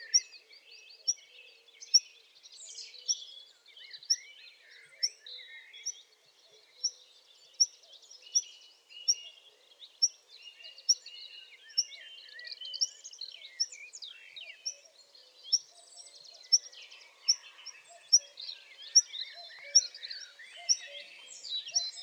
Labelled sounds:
Tree Pipit (Anthus trivialis)
- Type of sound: alarm call
- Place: Rochefort-en-Yvelines, Yvelines, Île-de-France, France
- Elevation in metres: 110
- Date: 2020-05-16 21:00